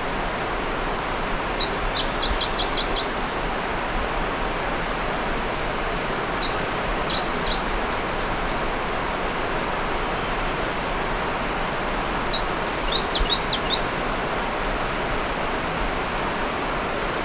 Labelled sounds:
Green-crowned Warbler (Phylloscopus burkii)
- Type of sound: song